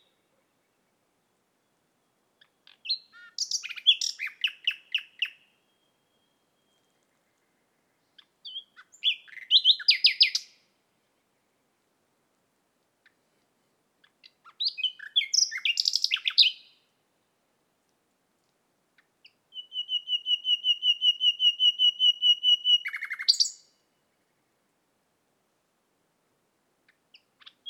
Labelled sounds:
Common Nightingale (Luscinia megarhynchos)
- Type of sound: song